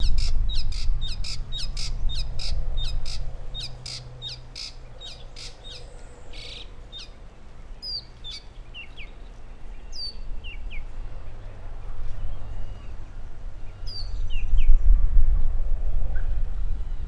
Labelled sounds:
Crested Drongo (Dicrurus forficatus)
- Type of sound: song
- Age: adult
- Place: Antsiranana Urban, Antsiranana Province, Madagascar
- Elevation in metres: 5
- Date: 2020-08-25 06:37